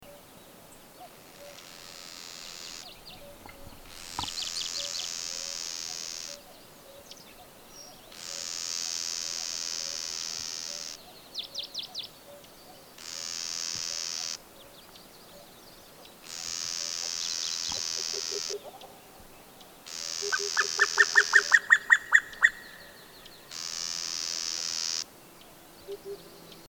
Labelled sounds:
Chinese Bush Warbler (Locustella tacsanowskia)
- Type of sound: song
- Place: Mungunmorit, Töv (not exact location), Mongolia
- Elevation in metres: 1600
- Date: 2017-06-08 04:40